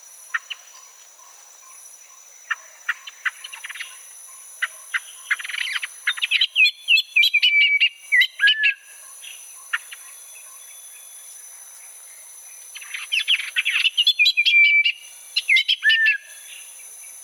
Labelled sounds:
Mountain Illadopsis (Illadopsis pyrrhoptera)